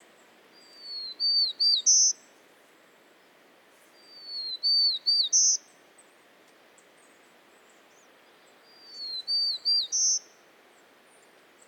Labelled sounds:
Townsend's Warbler (Setophaga townsendi)
- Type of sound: song
- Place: Pacific Rim National Park Reserve (near Ucluelet), Alberni-Clayoquot, British Columbia, Canada
- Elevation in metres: 40
- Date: 2003-07-11 06:30